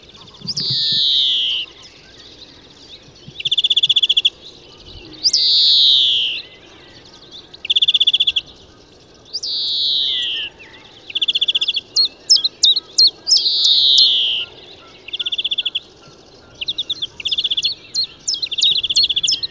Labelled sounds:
European Greenfinch (Chloris chloris)
- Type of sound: song
- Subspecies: chloris
- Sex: male
- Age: adult
- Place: Lexmond, Vijfheerenlanden, Utrecht, Netherlands
- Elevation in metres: 0
- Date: 2021-04-25 07:00